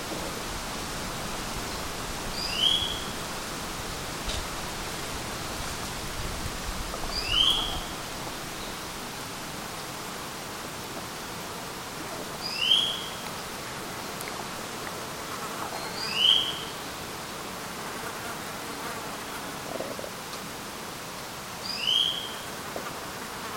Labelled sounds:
Iiwi (Drepanis coccinea)
- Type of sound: call